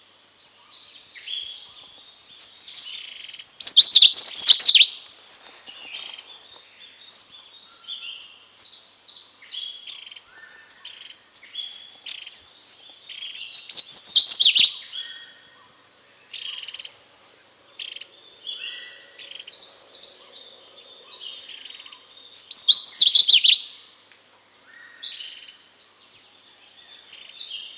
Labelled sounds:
Slaty-bellied Tesia (Tesia olivea)
- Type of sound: call, song
- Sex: male
- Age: adult
- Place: Tha Pha, Mae Chaem District, Chiang Mai, Thailand
- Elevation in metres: 1700
- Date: 1986-01-26 07:00
- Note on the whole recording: Two birds in dense, moist undergrowth, at edge of primary forest. Same birds as XC633556